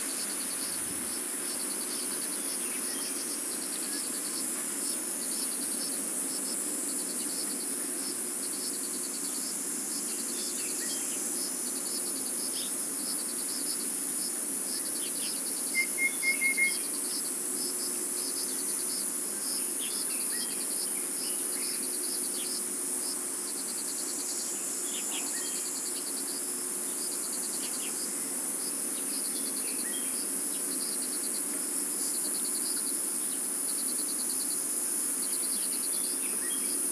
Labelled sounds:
Rufous-capped Babbler (Cyanoderma ruficeps)
- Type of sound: song